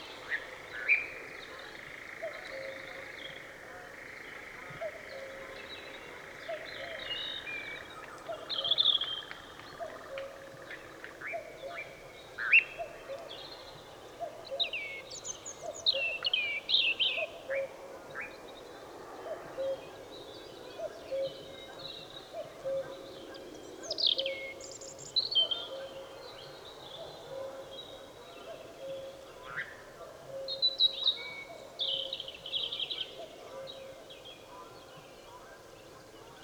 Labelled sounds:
European Nightjar (Caprimulgus europaeus)
- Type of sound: call, flight call
- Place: Rochefort-en-Yvelines, Yvelines, Île-de-France, France
- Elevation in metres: 110
- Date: 2020-05-16 21:00